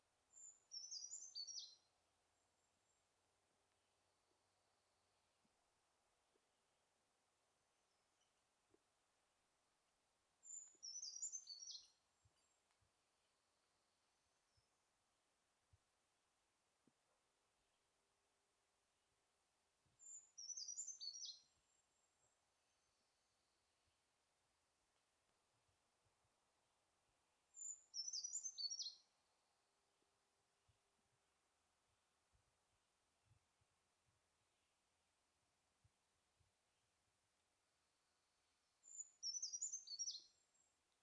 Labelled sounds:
Brown Creeper (Certhia americana)
- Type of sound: song
- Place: Stonington, Hancock County, Maine, United States
- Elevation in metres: 10
- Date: 2020-06-03 06:30